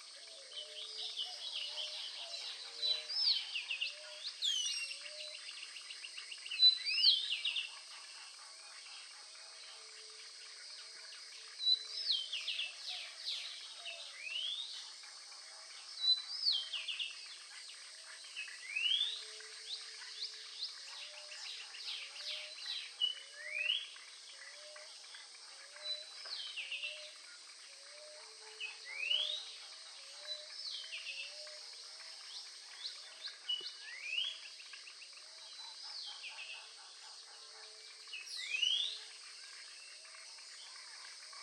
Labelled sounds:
Cinnamon-bellied Saltator (Saltator grandis)
- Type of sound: song